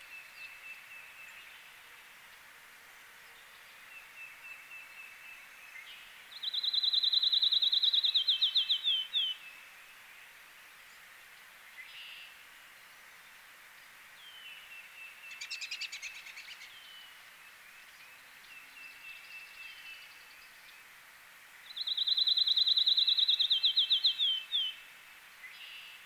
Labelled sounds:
Field Sparrow (Spizella pusilla)
- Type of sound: song